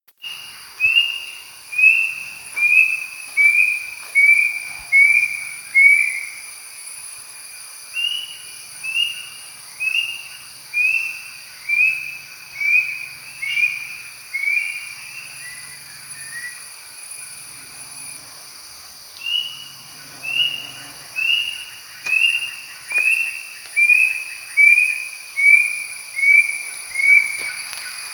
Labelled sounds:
Rusty-breasted Cuckoo (Cacomantis sepulcralis)
- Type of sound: song
- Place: San Kala Kiri national park, Thailand
- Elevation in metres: 100
- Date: 2020-07-09 17:00